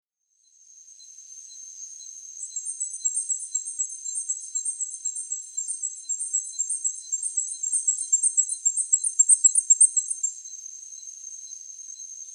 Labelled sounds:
Violet-headed Hummingbird (Klais guimeti)
- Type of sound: song
- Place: Las Heliconias Lodge, Alajuela, Costa Rica
- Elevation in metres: 800
- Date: 2010-03-24 16:30